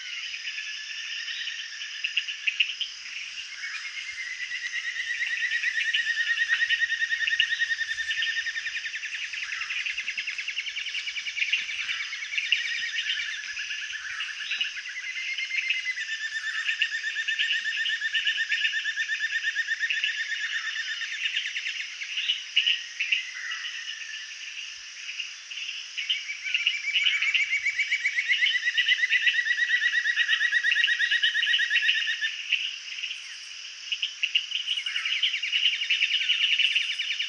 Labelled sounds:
Black-banded Woodcreeper (Dendrocolaptes picumnus)
- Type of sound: song